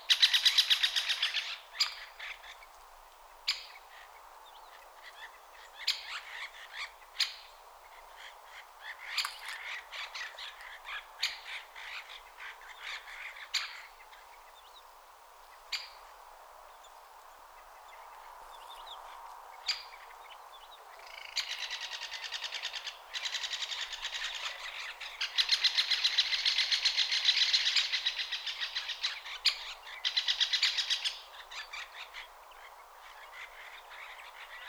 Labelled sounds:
Great Spotted Woodpecker (Dendrocopos major)